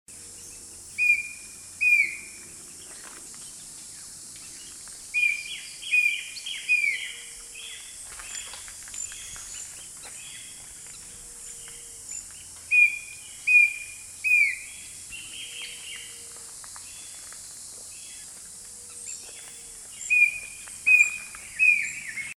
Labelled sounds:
Chestnut-backed Antbird (Poliocrania exsul)
- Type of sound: call
- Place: Pipeline Road, Colon, Panama
- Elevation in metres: 100
- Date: 2011-09-21